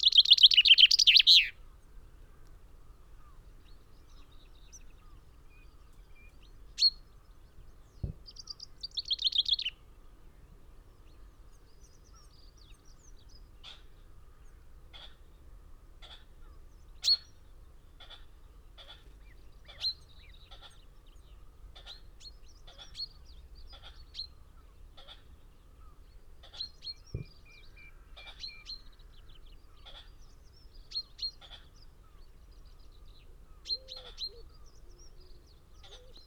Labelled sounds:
Common Chaffinch (Fringilla coelebs)